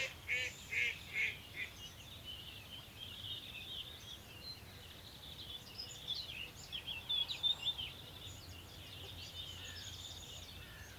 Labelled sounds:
Mallard (Anas platyrhynchos)
- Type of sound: call